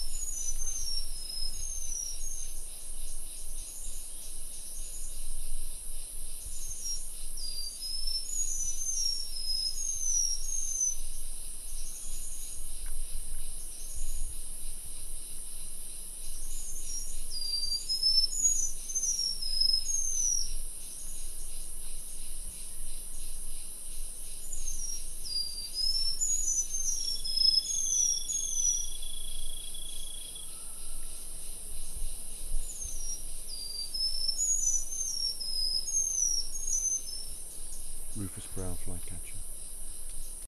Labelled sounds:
Rufous-browed Flycatcher (Anthipes solitaris)
- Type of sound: song